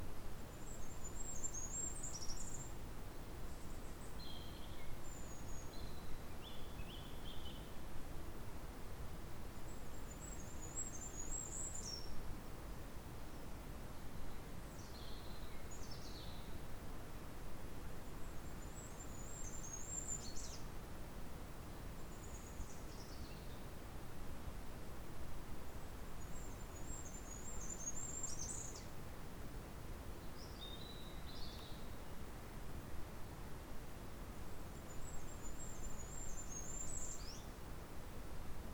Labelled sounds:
Goldcrest (Regulus regulus)
- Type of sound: song
- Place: Pod grúne - Volovec, Slovakia
- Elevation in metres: 1180
- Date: 2012-05-10